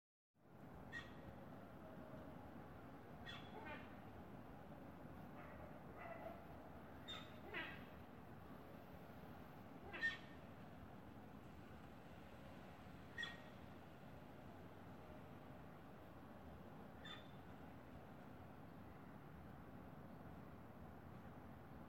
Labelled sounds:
Silvery-cheeked Hornbill (Bycanistes brevis)
- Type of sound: call
- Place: Nairobi, Nairobi County, Kenya
- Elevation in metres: 1800
- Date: 2017-05-27 15:21
- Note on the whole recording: Solitary bird on the branch of a tree calling out to another two